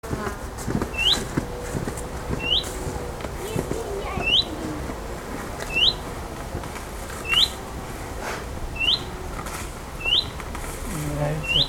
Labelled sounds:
Common Redstart (Phoenicurus phoenicurus)
- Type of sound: call
- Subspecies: phoenicurus
- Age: juvenile
- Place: Viktoriya, gorod Cheboksary, Chuvashia, Russian Federation
- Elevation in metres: 120
- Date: 2019-08-04 09:30